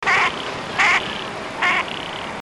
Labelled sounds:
Puna Teal (Spatula puna)
- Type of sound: quacks
- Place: Huacarpay lake and wetlands - Cusco, Peru
- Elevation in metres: 3080
- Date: 2008-01-17 06:30
- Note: When fleeing